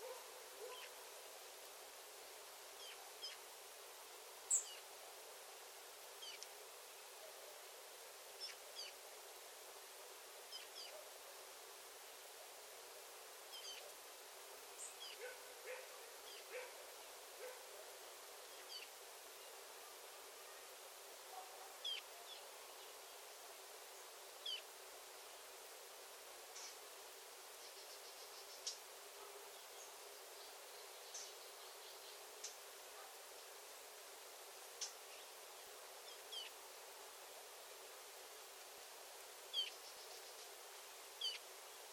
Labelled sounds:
Eurasian Blackcap (Sylvia atricapilla)
- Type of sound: call